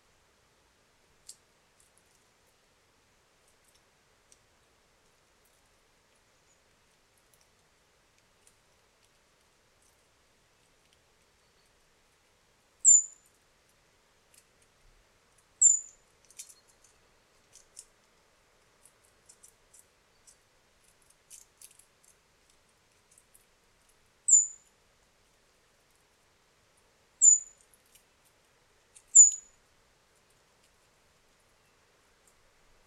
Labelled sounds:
Eurasian Treecreeper (Certhia familiaris)
- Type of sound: call